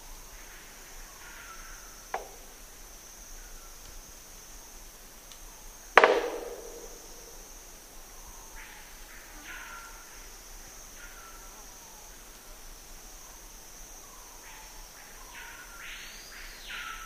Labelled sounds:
Red-necked Woodpecker (Campephilus rubricollis)
- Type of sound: drumming